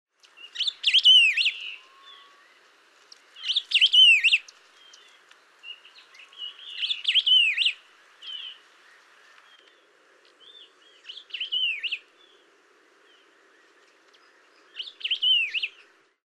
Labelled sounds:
Black-faced Laughingthrush (Trochalopteron affine)
- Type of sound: song
- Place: Upper Mandala road, Arrunachal Pradesh, India
- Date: 2018-04-05 12:00